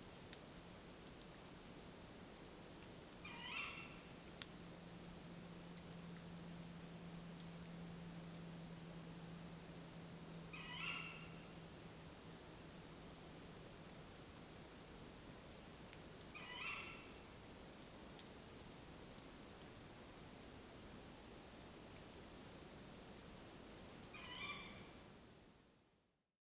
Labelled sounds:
Tawny Owl (Strix aluco)